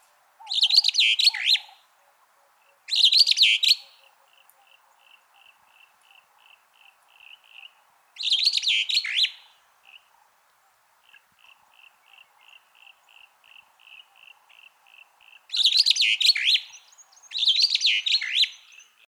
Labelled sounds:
Superb Starling (Lamprotornis superbus)
- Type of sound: song